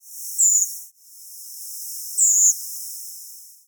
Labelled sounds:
Redwing (Turdus iliacus)
- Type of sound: flight call
- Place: Helmsand, Elpersbüttel, Dithmarschen, Germany
- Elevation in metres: 0
- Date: 2013-10-13 19:54
- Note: Sound was trapped. Must have been migrating along the shore in the night; the second call was more than a hour later from another bird